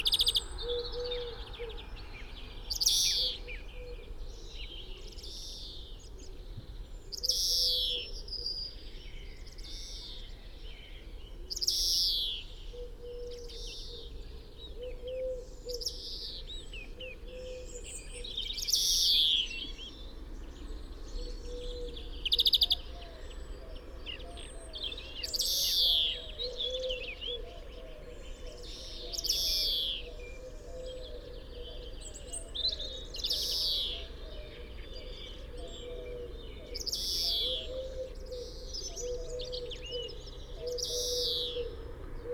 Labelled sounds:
European Greenfinch (Chloris chloris)
- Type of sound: call
- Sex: male
- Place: Ryedale District (near Helperthorpe), North Yorkshire, England, United Kingdom
- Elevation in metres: 80
- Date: 2012-03-02 06:48
- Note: Greenfinch soundscape ... not filtered ... parabolic